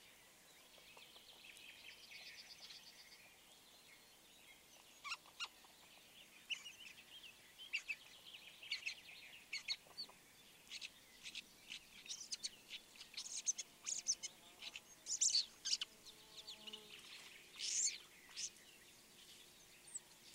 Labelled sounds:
Red-backed Shrike (Lanius collurio)